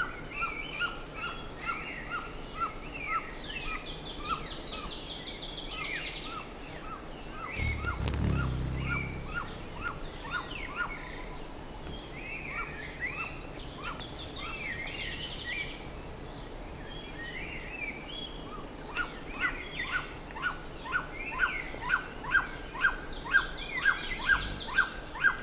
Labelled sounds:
Andean Guan (Penelope montagnii)
- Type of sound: call